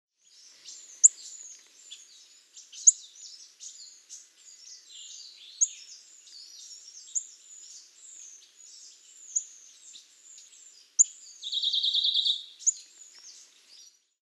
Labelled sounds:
Ashy-throated Warbler (Phylloscopus maculipennis)
- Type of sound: call
- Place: Lower Mandala road, Arrunachal Pradesh, India
- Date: 2018-04-05 15:00